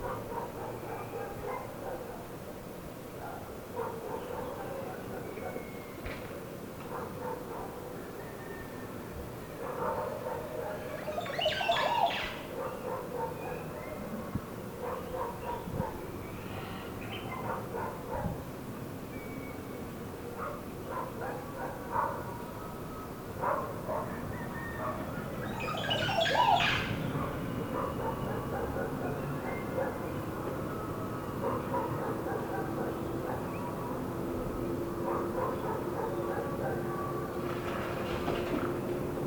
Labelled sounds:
Montezuma Oropendola (Psarocolius montezuma)
- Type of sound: song